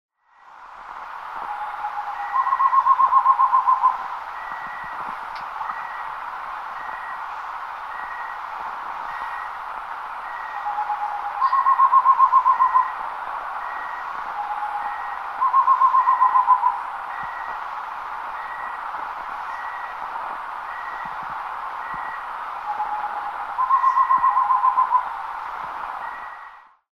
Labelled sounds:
White-throated Screech Owl (Megascops albogularis)
- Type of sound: song
- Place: Guaramacal NP, Trujillo, Venezuela
- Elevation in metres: 1600
- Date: 1997-12-29 06:00
- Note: ID certainty 90%. (Archiv. tape 62 side B track 8 seq. B)